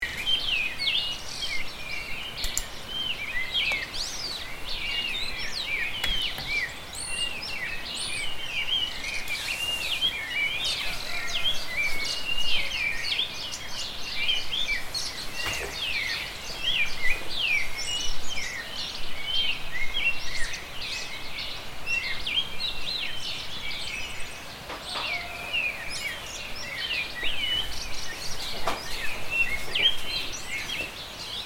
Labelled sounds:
Great Thrush (Turdus fuscater)
- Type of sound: song
- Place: Reserva Guaquira, Vereda Pueblo Nuevo, Ubaque, Cundinamarca, Colombia
- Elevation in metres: 2800
- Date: 2017-03-20 05:30
- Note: Several males singing probably from forest edge